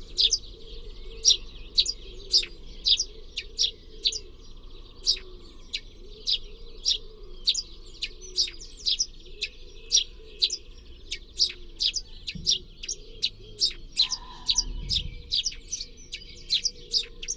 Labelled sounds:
Eurasian Tree Sparrow (Passer montanus)
- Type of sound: call